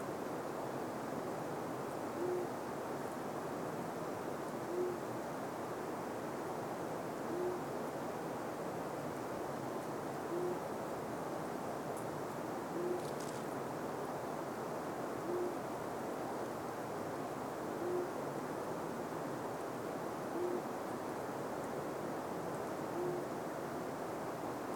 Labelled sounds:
Long-eared Owl (Asio otus)
- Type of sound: song